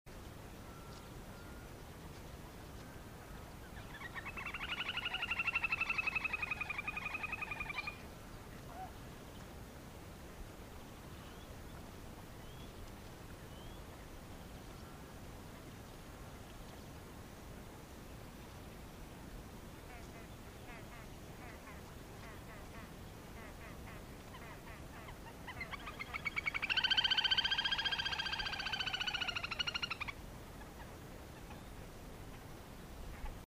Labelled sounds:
Little Grebe (Tachybaptus ruficollis)
- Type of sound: call
- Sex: female, male
- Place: dehesa de abajo, puebla del río, sevilla, andalucía, Spain
- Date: 2015-05-06
- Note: Esta reserva concertada consta de una gran laguna rodeada de vegetación riparia y con una isleta en el centro, una zona abierta y zonas arboladas cubiertas de pinos y acebuches. En el lugar se encuentra la mayor colonia de Ciconia Ciconia sobre acebuche que existe en Europa